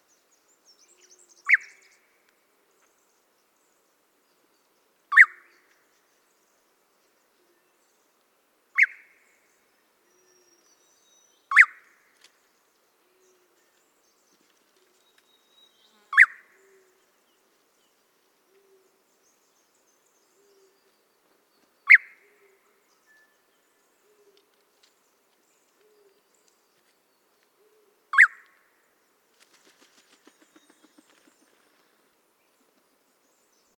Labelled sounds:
Grey Shrikethrush (Colluricincla harmonica)
- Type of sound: call